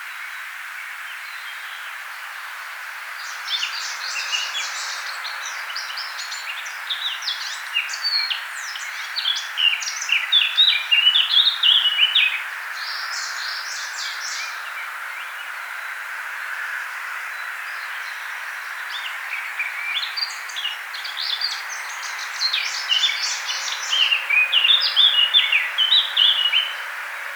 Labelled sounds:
Eurasian Blackcap (Sylvia atricapilla)
- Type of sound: song